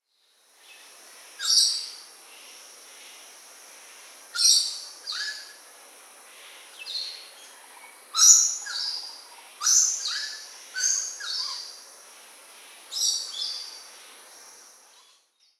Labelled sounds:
Scaly-breasted Lorikeet (Trichoglossus chlorolepidotus)
- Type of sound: call
- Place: Evelyn, Tablelands Regional, Queensland, Australia
- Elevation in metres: 1200
- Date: 2017-01-23 17:00